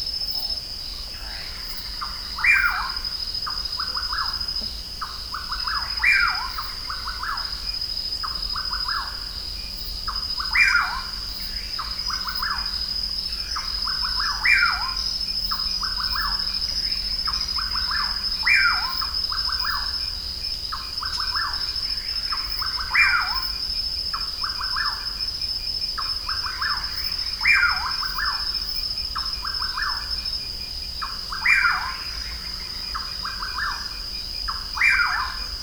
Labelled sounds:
Pauraque (Nyctidromus albicollis)
- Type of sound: song